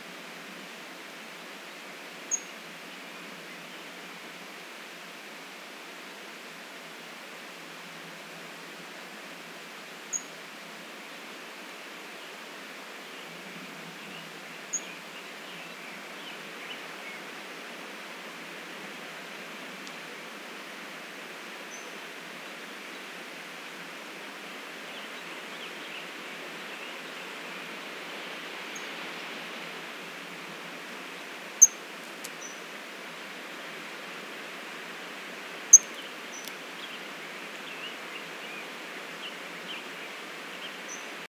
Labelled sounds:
Cordilleran Flycatcher (Empidonax occidentalis)
- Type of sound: call